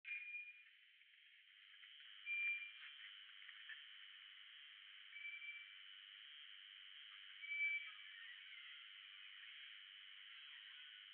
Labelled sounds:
Southern Nightingale-Wren (Microcerculus marginatus)
- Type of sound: song
- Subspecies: marginatus
- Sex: male
- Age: adult
- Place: Sadiri Lodge, Bolivia
- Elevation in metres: 900
- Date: 2023-11-07 14:42
- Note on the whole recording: not seen; two of three consecutive songs, the bird singing two or three songs in a row about every twenty minutes this afternoon